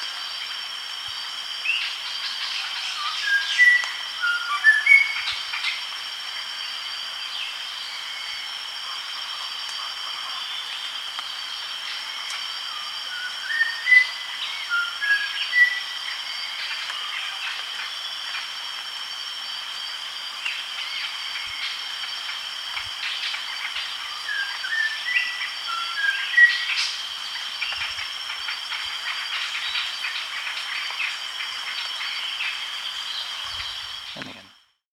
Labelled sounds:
Sooty Ant Tanager (Habia gutturalis)
- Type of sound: song